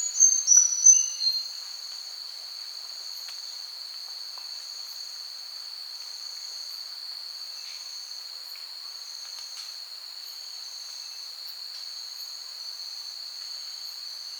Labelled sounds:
Rufous Fantail (Rhipidura rufifrons)
- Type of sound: song